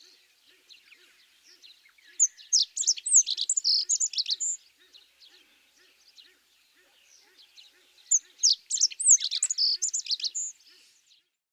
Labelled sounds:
Godlewski's Bunting (Emberiza godlewskii)
- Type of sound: song